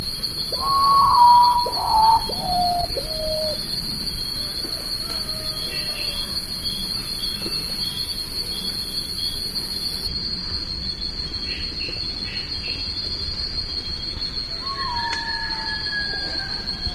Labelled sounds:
Common Potoo (Nyctibius griseus)
- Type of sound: song
- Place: Hotel Tinamú Birding Nature Reserve, Colombia
- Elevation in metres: 1000
- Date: 2016-08-29 05:30